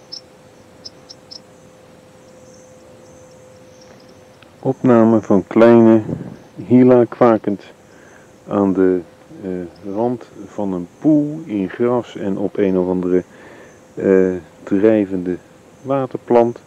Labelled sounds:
Dendropsophus rossalleni